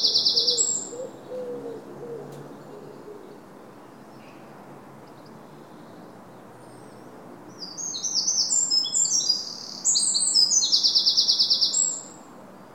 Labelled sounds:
Eurasian Wren (Troglodytes troglodytes)
- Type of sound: song